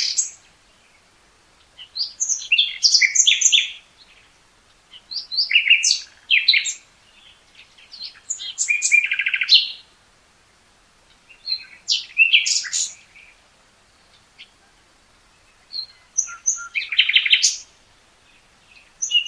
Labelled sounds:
Common Nightingale (Luscinia megarhynchos)
- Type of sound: song